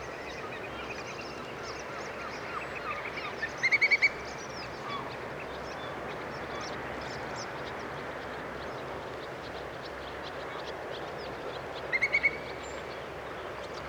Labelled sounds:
Eurasian Whimbrel (Numenius phaeopus)
- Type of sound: flight call